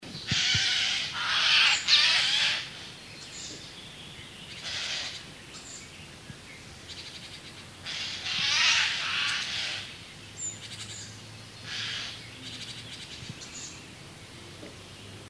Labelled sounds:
Eurasian Jay (Garrulus glandarius)
- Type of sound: call
- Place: Gurre Sø, Denmark
- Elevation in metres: 10
- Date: 1982-05-25
- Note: Tape ref. 1B 46-61